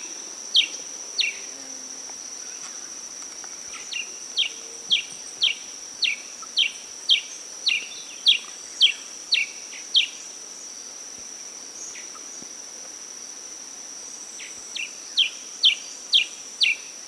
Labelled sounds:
White-lined Tanager (Tachyphonus rufus)
- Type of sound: song